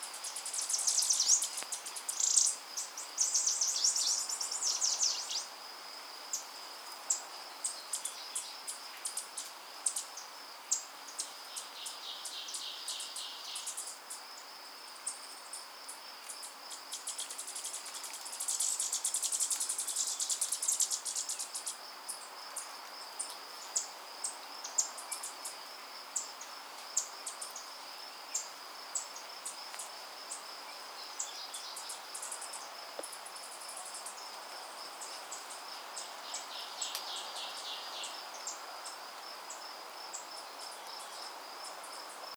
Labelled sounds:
Worm-eating Warbler (Helmitheros vermivorum)